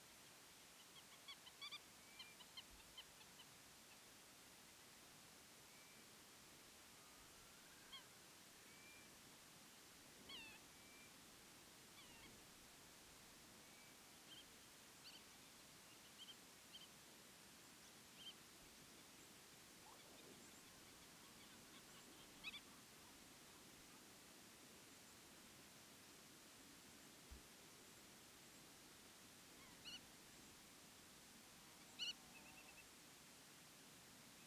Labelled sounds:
Black-tailed Godwit (Limosa limosa)